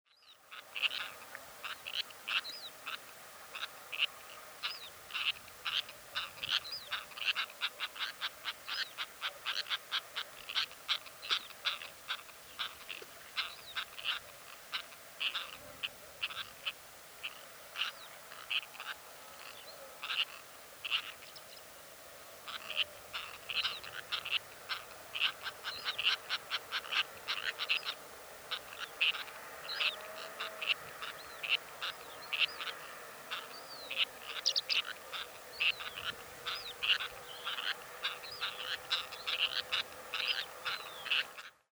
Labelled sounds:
Sociable Lapwing (Vanellus gregarius)
- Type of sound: call
- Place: Korgalzhyn, Akmola, Kazakhstan
- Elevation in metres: 320
- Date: 2013-05-07 20:30